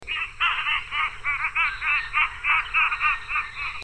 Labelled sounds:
Cotton Pygmy Goose (Nettapus coromandelianus)
- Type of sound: call, flight call
- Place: Maitollem Lake, South Goa, Goa, India
- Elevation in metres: 10
- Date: 2014-12-14 08:00